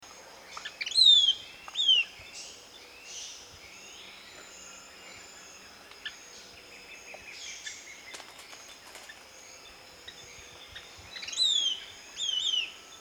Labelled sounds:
Ringed Antpipit (Corythopis torquatus)
- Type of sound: song
- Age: adult
- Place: Reserva Biologica do Gurupi, Brazil
- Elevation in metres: 190
- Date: 2019-12-03 07:00